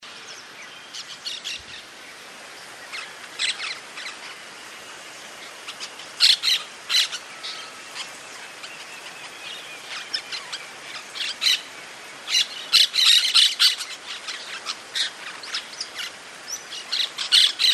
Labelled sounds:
Grey-cheeked Parakeet (Brotogeris pyrrhoptera)
- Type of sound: flight call, song
- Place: Carretera Limón - La Victoria, Macará, Loja, Ecuador
- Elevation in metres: 550
- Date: 2011-11-19 08:30